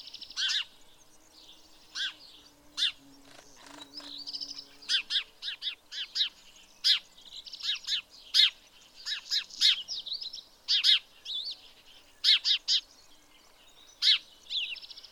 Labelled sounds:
House Sparrow (Passer domesticus)